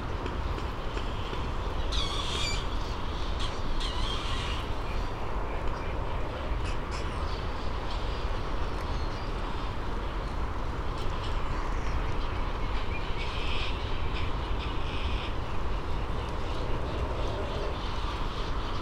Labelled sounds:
Bonin Petrel (Pterodroma hypoleuca)